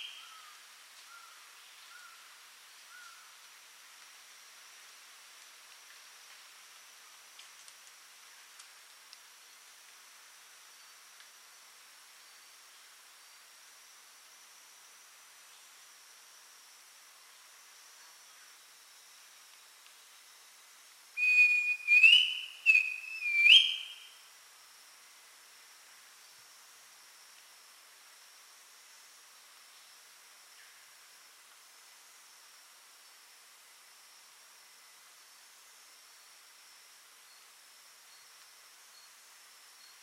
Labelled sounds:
Brown-winged Schiffornis (Schiffornis turdina)
- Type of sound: song